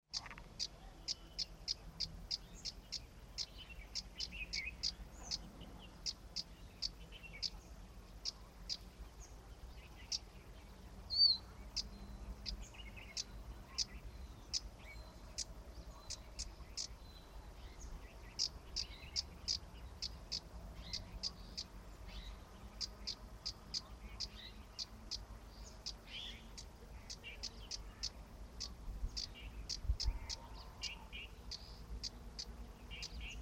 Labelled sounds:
Aberrant Bush Warbler (Horornis flavolivaceus)
- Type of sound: call
- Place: Chaafi, Nainital, Uttarakhand, India
- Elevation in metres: 1300
- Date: 2016-12-01 08:53